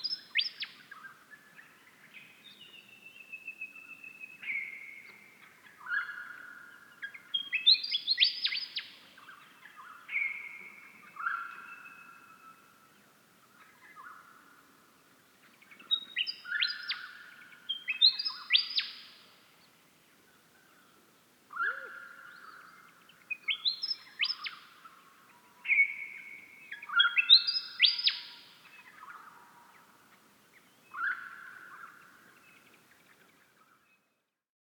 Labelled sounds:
Willie Wagtail (Rhipidura leucophrys)
- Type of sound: song